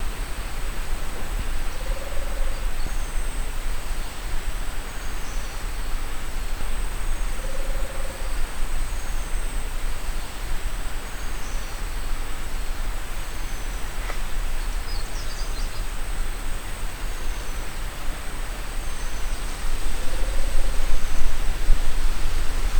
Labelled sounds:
Madagascar Hoopoe (Upupa marginata)
- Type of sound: call, song
- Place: Northeast Montagne des Français, Madagascar
- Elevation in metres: 140
- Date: 2021-06-21 09:45